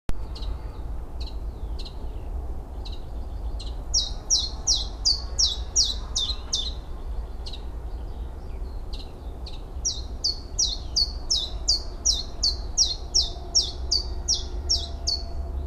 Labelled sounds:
Common Chiffchaff (Phylloscopus collybita)
- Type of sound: song
- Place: Dahme-Spreewald (near Heidesee), Brandenburg, Germany
- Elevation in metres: 30
- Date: 2013-07-24 06:25